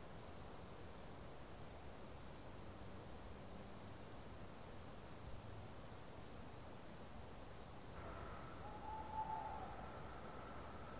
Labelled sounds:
Tawny Owl (Strix aluco)
- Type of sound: song